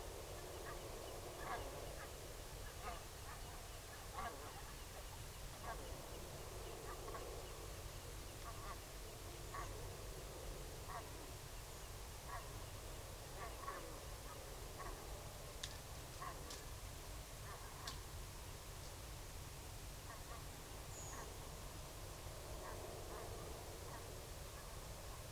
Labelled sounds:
Barnacle Goose (Branta leucopsis)
- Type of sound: nocturnal flight call